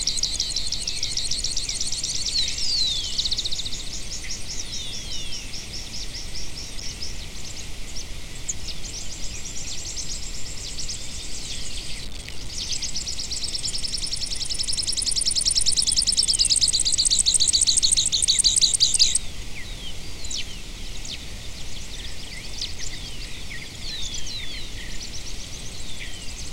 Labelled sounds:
Grassland Yellow Finch (Sicalis luteola)
- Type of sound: song